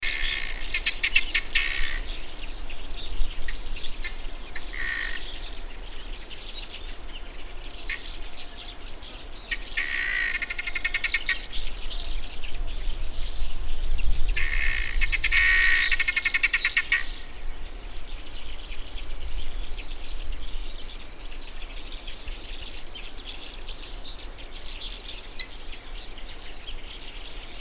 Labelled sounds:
Helmeted Guineafowl (Numida meleagris)
- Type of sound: call
- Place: Montagne des Français, Madagascar
- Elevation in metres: 320
- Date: 2021-05-08 10:15